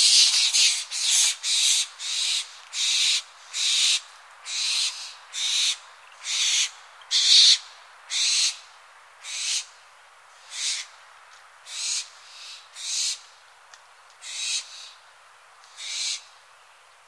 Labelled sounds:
American Barn Owl (Tyto furcata)
- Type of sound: begging call